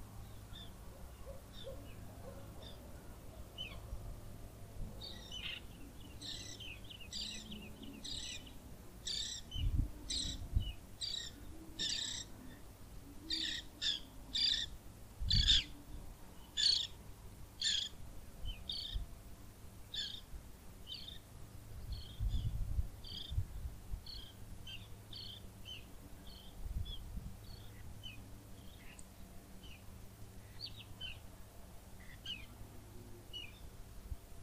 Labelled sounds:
White-winged Tern (Chlidonias leucopterus)